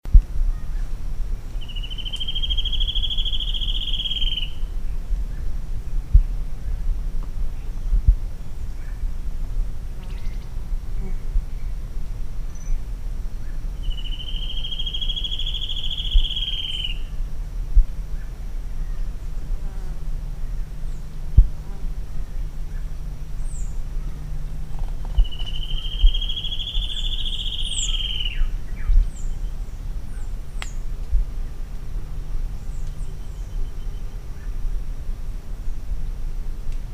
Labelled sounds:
Spot-backed Antshrike (Hypoedaleus guttatus)
- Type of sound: song
- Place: Reserva Volta Velha, Itapoá, SC, Brazil
- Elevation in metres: 50
- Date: 2008-04-12 09:00